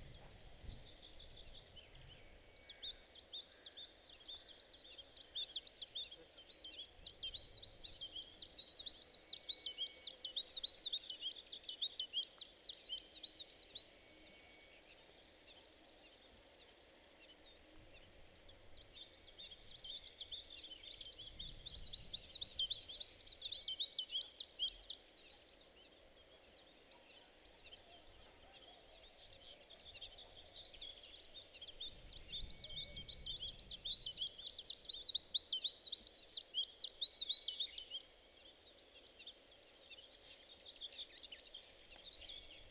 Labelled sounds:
Lanceolated Warbler (Locustella lanceolata)
- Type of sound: song